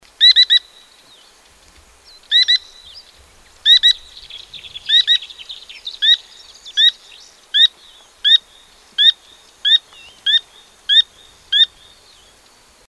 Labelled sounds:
Madagascar Flufftail (Sarothrura insularis)
- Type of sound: song
- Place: Ranomafana National Park, Fianarantsoa, Madagascar
- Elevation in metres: 1100
- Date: 2013-11-07 16:00